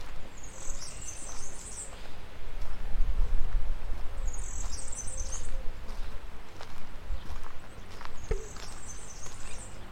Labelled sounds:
European Serin (Serinus serinus)
- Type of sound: song
- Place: Baix Camp (near Cambrils), Tarragona, Catalunya, Spain
- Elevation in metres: 0
- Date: 2020-06-07 10:30